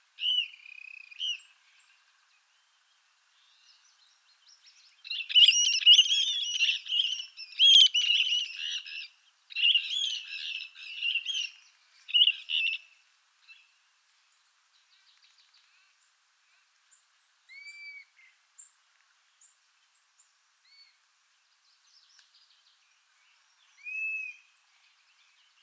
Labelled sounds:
Dusky-capped Flycatcher (Myiarchus tuberculifer)